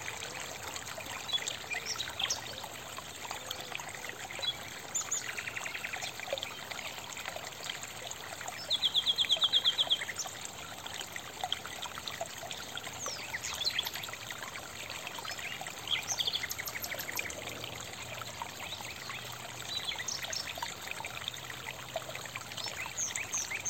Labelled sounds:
Common Nightingale (Luscinia megarhynchos)